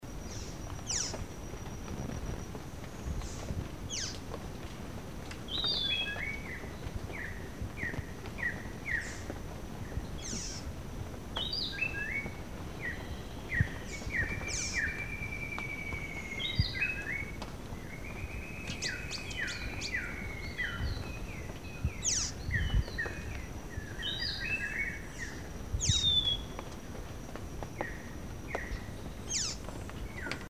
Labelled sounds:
Slaty Antwren (Myrmotherula schisticolor)
- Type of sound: call
- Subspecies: schisticolor
- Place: Ecuador 2.7km E Alto Tambo, Esmeraldas, Ecuador
- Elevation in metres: 890
- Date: 1997-07-30 08:00